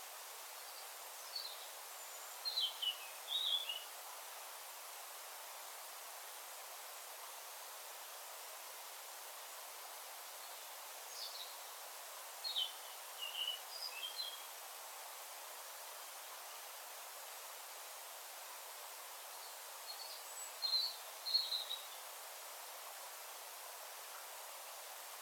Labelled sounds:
European Robin (Erithacus rubecula)
- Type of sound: song